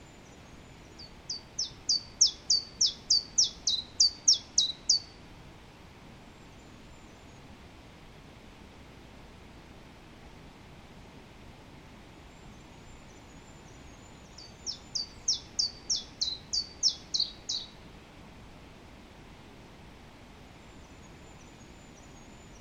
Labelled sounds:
Common Chiffchaff (Phylloscopus collybita)
- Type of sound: song